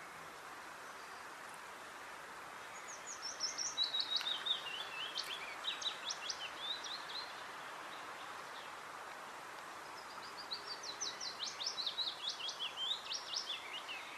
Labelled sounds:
Willow Warbler (Phylloscopus trochilus)